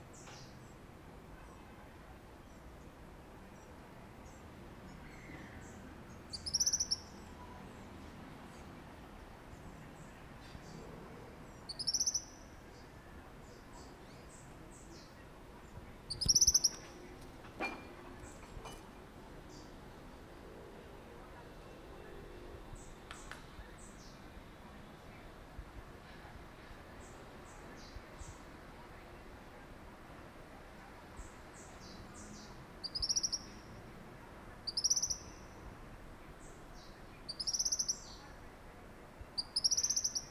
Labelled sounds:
Tropical Kingbird (Tyrannus melancholicus)
- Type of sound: song